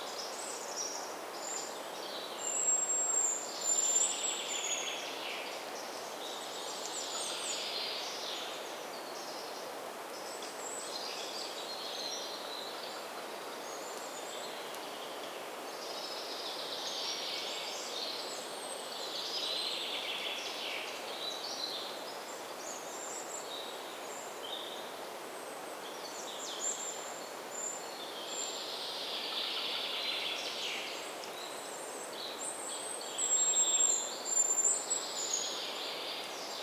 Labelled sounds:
Hazel Grouse (Tetrastes bonasia)
- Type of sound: song